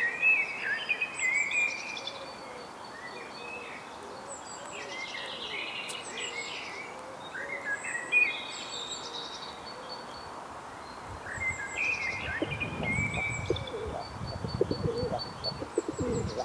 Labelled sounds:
Rock Dove (Columba livia)
- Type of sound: call